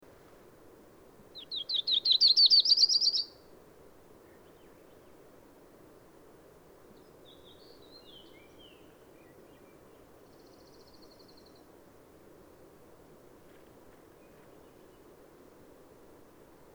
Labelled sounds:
Myrtle Warbler (Setophaga coronata)
- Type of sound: song
- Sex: male
- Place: Delta Junction, Valdez-Cordova, Alaska, United States
- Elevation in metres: 1000
- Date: 2018-06-14 09:00
- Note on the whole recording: Type A4 Song, See types in Warbler Guide by T.Stephenson and S.Whittle